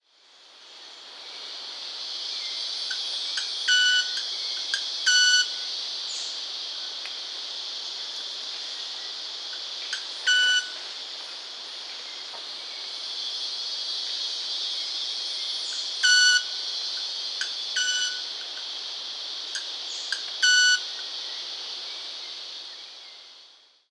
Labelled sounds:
Club-winged Manakin (Machaeropterus deliciosus)
- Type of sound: song
- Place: Milpe, Pichincha, Ecuador
- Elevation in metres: 1200
- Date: 2015-02-20 09:30
- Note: Lekking males. Sennheiser ME66 + K6 + FEL 3.5 MX + Sony PCM-M10; lo-cut filter (1000Hz, 6dB) and fade in/fade out with Audacity